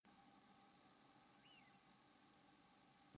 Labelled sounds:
Eurasian Wigeon (Mareca penelope)
- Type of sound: flight call
- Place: Lelystad, Flevoland, Netherlands
- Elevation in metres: 0
- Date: 2018-09-05 02:00